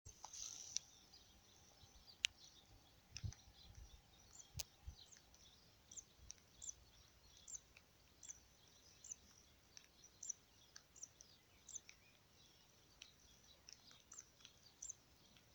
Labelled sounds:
Zitting Cisticola (Cisticola juncidis)
- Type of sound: song
- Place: Meinier, Genève, Genève, Switzerland
- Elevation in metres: 420
- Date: 2020-05-23 17:30